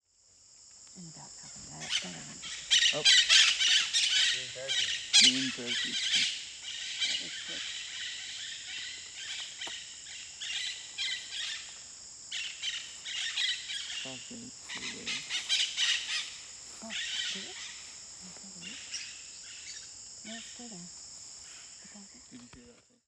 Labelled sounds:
Green Parakeet (Psittacara holochlorus)
- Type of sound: call, flight call
- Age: adult
- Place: La Esmeralda, Santa María Chimalapa, Oaxaca, Mexico
- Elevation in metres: 100
- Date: 2022-11-25 6:25
- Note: Flyover from 7 individuals